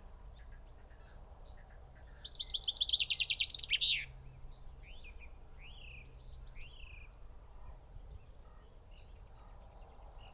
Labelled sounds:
Common Chaffinch (Fringilla coelebs)
- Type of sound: song